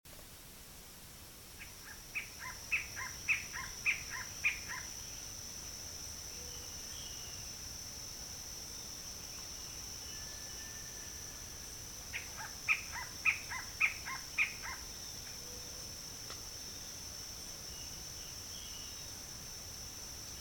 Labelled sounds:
Jet Antbird (Cercomacra nigricans)